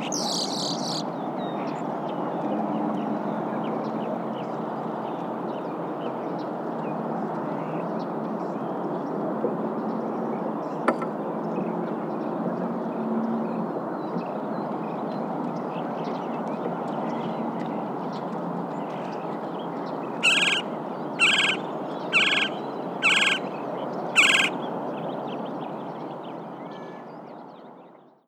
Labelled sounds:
Gila Woodpecker (Melanerpes uropygialis)
- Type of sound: call, drumming
- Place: Cattle Call Park, Brawley, Imperial County, California, United States
- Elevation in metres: -50
- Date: 2017-02-15 7:46